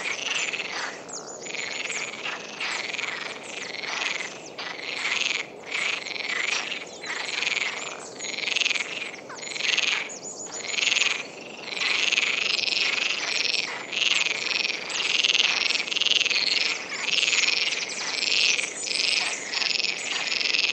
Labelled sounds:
Iberian Green Frog (Pelophylax perezi)